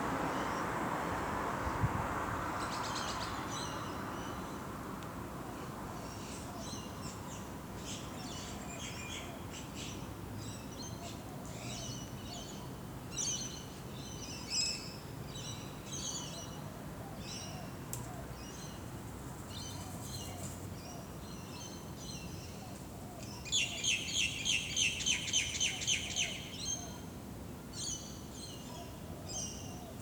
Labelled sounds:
Australian White Ibis (Threskiornis molucca)
- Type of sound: call